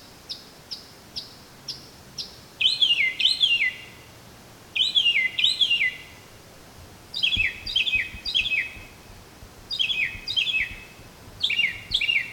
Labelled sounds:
Northern Mockingbird (Mimus polyglottos)
- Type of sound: song